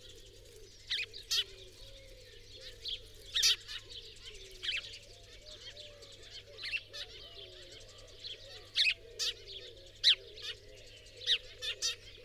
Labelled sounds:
Eurasian Tree Sparrow (Passer montanus)